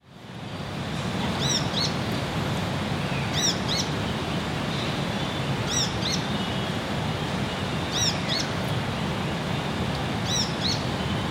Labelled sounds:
Brown-throated Sunbird (Anthreptes malacensis)
- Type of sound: call
- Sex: male
- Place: Bogor Botanical Gardens, Bogor, West Java, Indonesia
- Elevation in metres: 280
- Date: 2015-03-26 08:00